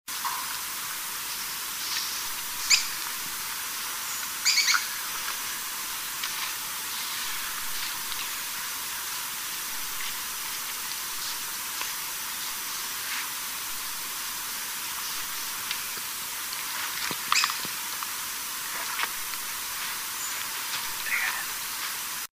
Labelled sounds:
White-throated Spadebill (Platyrinchus mystaceus)
- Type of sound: song
- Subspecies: mystaceus
- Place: Sendero Malvinas Argentinas, Seccional Uruzú, Parque Provincial Uruguaí, Andresito, Misiones, Argentina
- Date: 2008-04-18